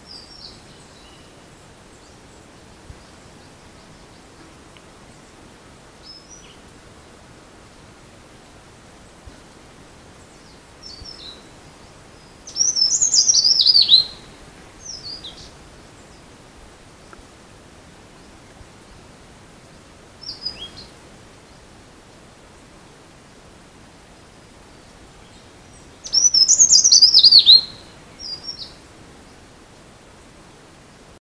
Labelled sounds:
Scaly-breasted Cupwing (Pnoepyga albiventer)
- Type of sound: song